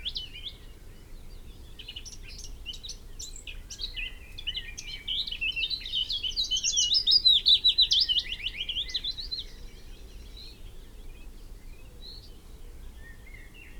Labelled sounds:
Willow Warbler (Phylloscopus trochilus)
- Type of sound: song